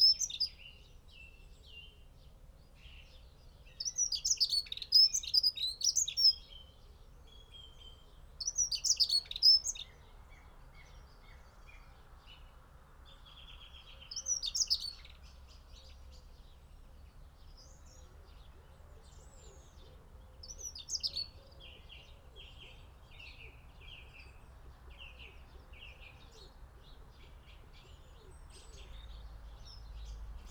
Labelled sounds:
Dunnock (Prunella modularis)
- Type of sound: song